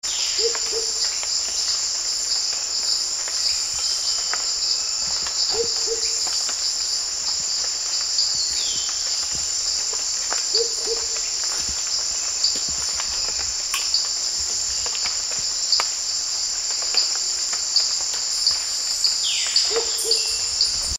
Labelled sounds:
Lesson's Motmot (Momotus lessonii)
- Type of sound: call
- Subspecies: lessonii
- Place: Bosque del Rio Tigre Lodge, Osa Peninsula, Costa Rica
- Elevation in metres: 100
- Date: 2012-07-02
- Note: Quite common around the lodge. We did see them here just not this particular bird